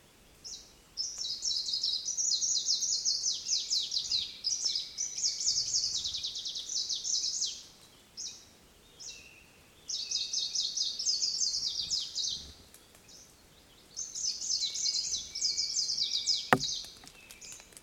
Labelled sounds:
Greenish Warbler (Phylloscopus trochiloides)
- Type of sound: song